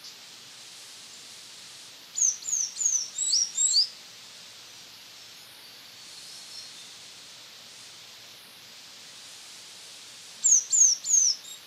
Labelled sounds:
Chestnut-headed Tanager (Thlypopsis pyrrhocoma)